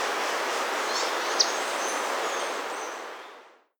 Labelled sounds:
Chestnut-sided Warbler (Setophaga pensylvanica)
- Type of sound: call
- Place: Parque Metropolitano, Panama City, Panama
- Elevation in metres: 130
- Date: 2019-01-25 11:30